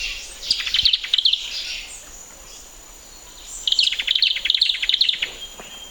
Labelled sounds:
Mountain Masked Apalis (Apalis personata)
- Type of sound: song
- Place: Buhoma, Bwindi Impenetrable Forest, Uganda
- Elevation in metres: 1500
- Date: 2018-07-17 00:00